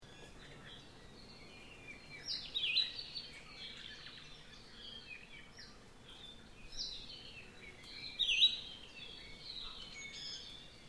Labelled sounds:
Akiapolaau (Hemignathus wilsoni)
- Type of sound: call
- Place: Kipuka Ahiu, Powerline Road, Station 26-1, Hawaii County, Hawaii, United States
- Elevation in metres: 1800
- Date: 2010-01-10 17:46